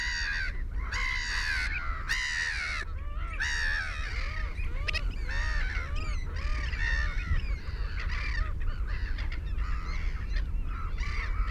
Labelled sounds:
Black-headed Gull (Chroicocephalus ridibundus)
- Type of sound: call, flight call
- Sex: female, male
- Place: Suffolk Coastal District (near Gedgrave), Suffolk, England, United Kingdom
- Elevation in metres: 0
- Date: 2000-04-23 05:30
- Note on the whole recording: Black-headed gull calls soundscape ... not filtered ... parabolic